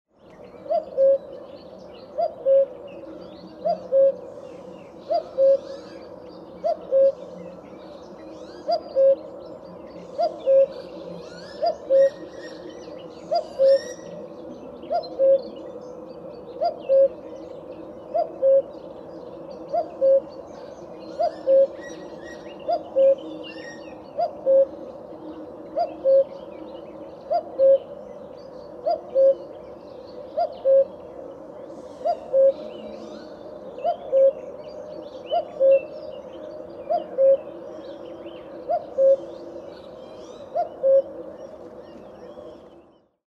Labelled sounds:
Common Cuckoo (Cuculus canorus)
- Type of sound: song
- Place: Mechels Broek, Mechelen, Antwerpen, Belgium
- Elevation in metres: 0
- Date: 2020-04-16 09:05